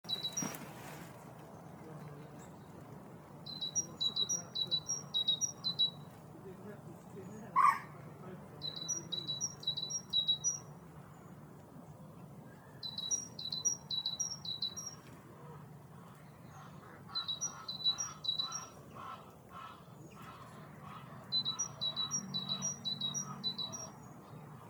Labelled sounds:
Great Tit (Parus major)
- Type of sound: song
- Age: adult
- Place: WWT London Wetland Centre (near London), Greater London, England, United Kingdom
- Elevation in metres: 0
- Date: 2022-01-25 13:28